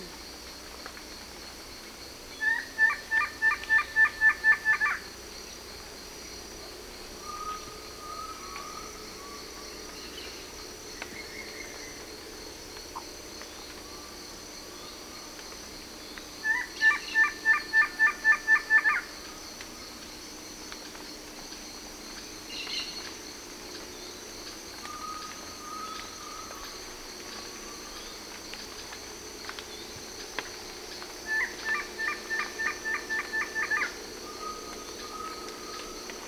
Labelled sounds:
Plain-winged Antshrike (Thamnophilus schistaceus)
- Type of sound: song
- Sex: male
- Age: adult
- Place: Bolpebra, Pando, Peru
- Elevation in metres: 240
- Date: 2022-09-30 17:03
- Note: The bird stayed for 2 days around us in an disturbed area with high , about 5m, bamboo and reed with some trees of 20m tall. The bird looks and behaves like a Plain-winged Antshrike, has red-eyes, and the song has the same structure but it sounds odd. Is this a hybrid with Plain-winged x Mouse-coloured Antshrike or a species which normally not occurs in Bolivia?